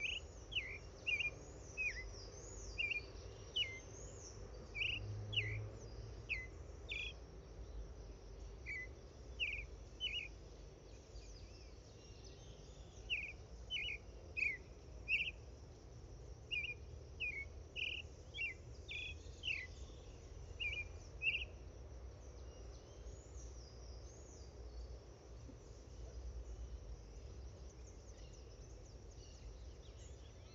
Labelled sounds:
Creamy-bellied Thrush (Turdus amaurochalinus)
- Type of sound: song
- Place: Campus UFSC, Santa Catarina Island (near Florianópolis), Florianópolis, Santa Catarina, Brazil
- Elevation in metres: 10
- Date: 2021-10-02 08:27